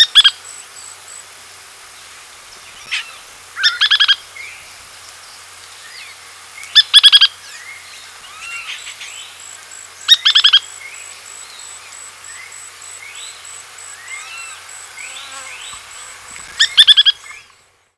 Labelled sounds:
Dark-breasted Spinetail (Synallaxis albigularis)
- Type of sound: song